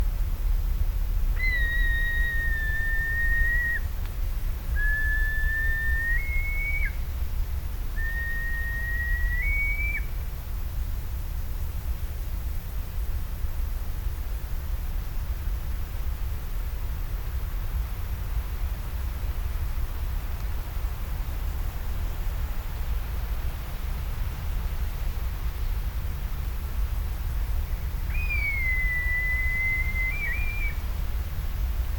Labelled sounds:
Red Kite (Milvus milvus)
- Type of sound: call
- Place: Wetteraukreis (near Nidda), Darmstadt, Hessen, Germany
- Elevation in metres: 300
- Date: 2021-07-29 11:30